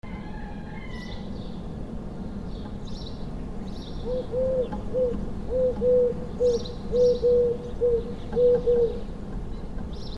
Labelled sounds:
Eurasian Collared Dove (Streptopelia decaocto)
- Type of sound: song
- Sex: male
- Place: oualidia, el jadida, marruecos, Morocco
- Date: 2017-06-21
- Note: Grabado desde la casa donde unos amigos y yo nos alojábamos en un pueblecito costero rodeado de marismas y campos de cultivo